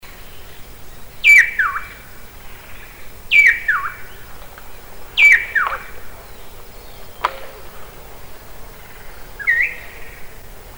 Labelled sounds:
Rosy Thrush-tanager (Rhodinocichla rosea)
- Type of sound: song
- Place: Veredas Cayapal/Buenavista/Anatoli (Puerto Lleras-Cachipay), La Mesa, Cundinamarca, Colombia
- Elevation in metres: 1650
- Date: 2000-05-31